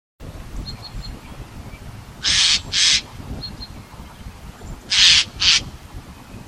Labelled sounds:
Eurasian Jay (Garrulus glandarius)
- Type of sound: call
- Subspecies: graecus
- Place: Martviloto, Strelcha, Pazardzhik Province, Bulgaria
- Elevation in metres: 480
- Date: 2015-05-01 18:36